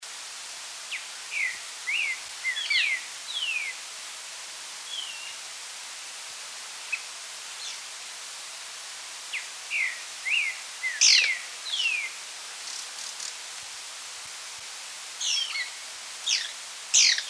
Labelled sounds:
Streaked Saltator (Saltator striatipectus)
- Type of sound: song
- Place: Finca La Magnolia, Corregimiento Totumo, Ibague, Tolima, Colombia
- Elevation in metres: 1000
- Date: 1999-08-08 09:00
- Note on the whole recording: Also manacus manacus